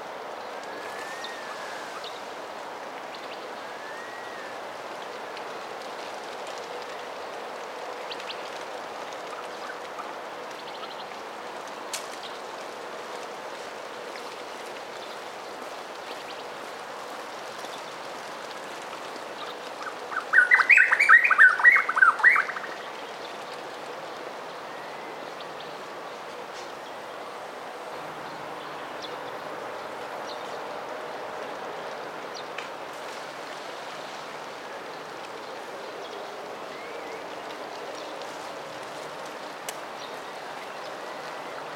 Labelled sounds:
Varied Honeyeater (Gavicalis versicolor)
- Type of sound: song